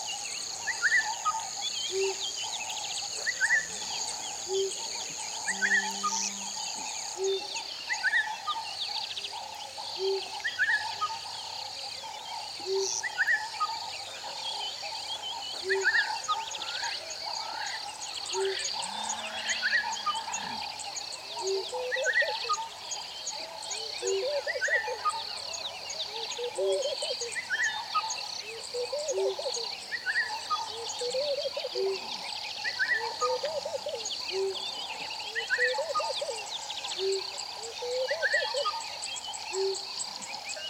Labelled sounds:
Streaky-breasted Flufftail (Sarothrura boehmi)
- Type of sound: song